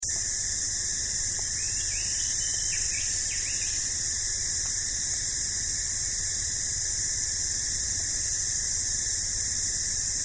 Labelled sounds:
Yellow-throated Whistler (Pachycephala macrorhyncha)
- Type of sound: song
- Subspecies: pelengensis
- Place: north of Kawalu, Peleng (site 1), Indonesia
- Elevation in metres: 60
- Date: 2011-06-27 09:00
- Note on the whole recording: Several song phrases but hard to discern well with all the insects. Song varies in length and number of notes. same bird as XC95329